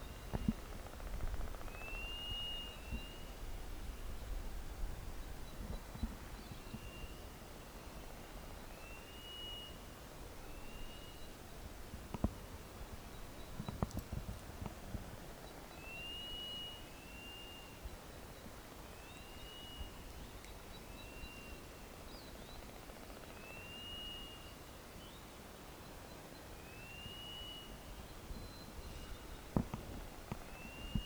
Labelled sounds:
Eastern Clapper Lark (Mirafra fasciolata)
- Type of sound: call